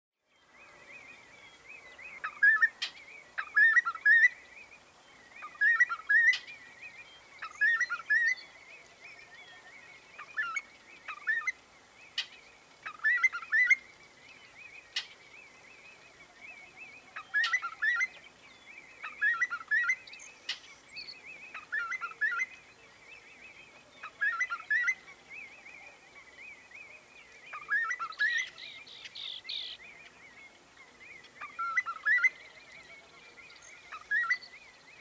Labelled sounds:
Willet (Tringa semipalmata)
- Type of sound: song
- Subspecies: inornata
- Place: Lemon Canyon Rd, Sierraville, Sierra County, California, United States
- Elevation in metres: 1500
- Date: 2022-05-24 08:31